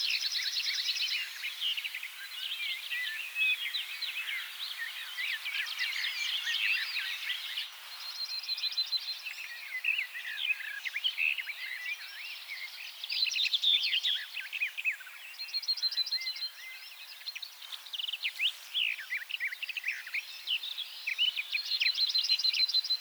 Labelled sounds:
Cirl Bunting (Emberiza cirlus)
- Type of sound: song